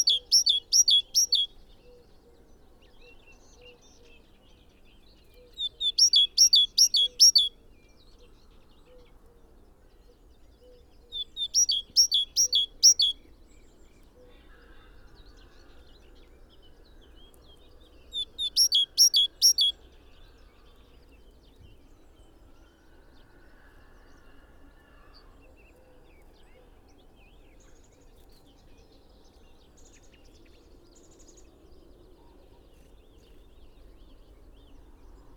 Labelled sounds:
Great Tit (Parus major)
- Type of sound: call